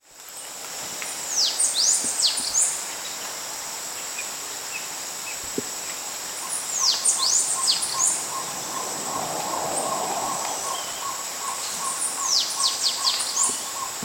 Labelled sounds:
Bananaquit (Coereba flaveola)
- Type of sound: song
- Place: Kourou, Roche-Corail, French Guiana
- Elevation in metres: 60
- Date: 2019-06-07 12:30